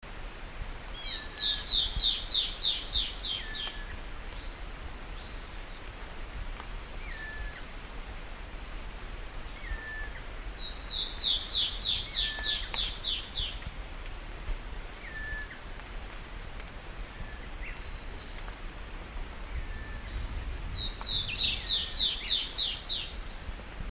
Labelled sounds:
Star-throated Antwren (Rhopias gularis)
- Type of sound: song
- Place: RPPN Prima Luna, Nova Trento, Santa Catarina, Brazil
- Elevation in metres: 600
- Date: 2010-02-11 07:22